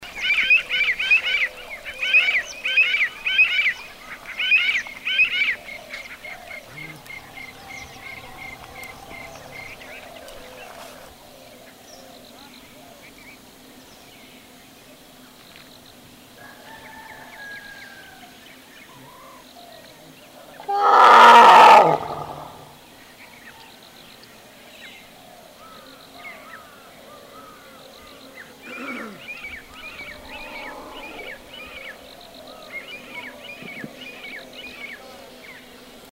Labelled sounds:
Swamp Francolin (Ortygornis gularis)
- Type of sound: song
- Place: Kaziranga National Park entrance gate, Assam, India
- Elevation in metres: 80
- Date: 2012-11-25 06:30